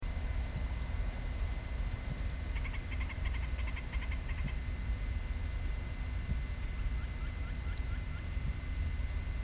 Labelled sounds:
Verdin (Auriparus flaviceps)
- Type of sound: call
- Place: Death Valley (near Furnace Creek), Inyo County, California, United States
- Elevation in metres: -50
- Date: 2022-04-13 08:30